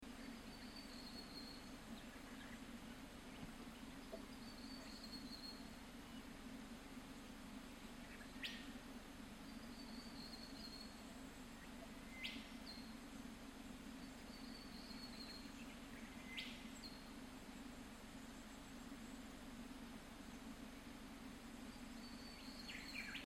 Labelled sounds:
Scarlet Robin (Petroica boodang)
- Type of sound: call
- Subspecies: boodang
- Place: Bunyip State Park, Victoria, Australia
- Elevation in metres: 140
- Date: 2016-11-27 08:00
- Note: A bird calling from trees beside a road